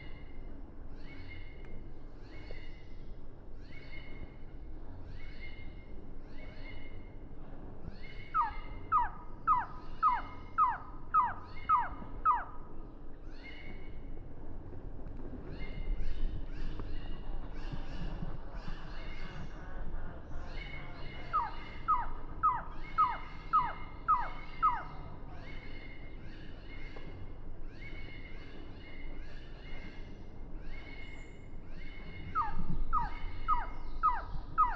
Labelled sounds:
Mountain Trogon (Trogon mexicanus)
- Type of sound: song